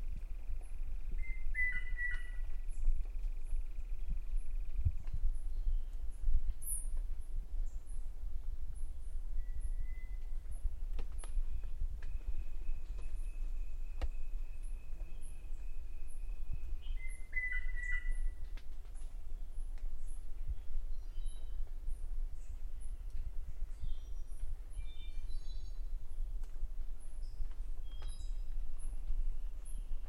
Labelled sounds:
Yellow-breasted Antpitta (Grallaria flavotincta)
- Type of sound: song